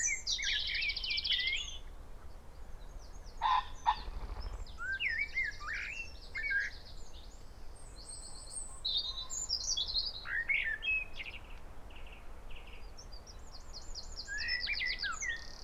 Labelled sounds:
Common Blackbird (Turdus merula)
- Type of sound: song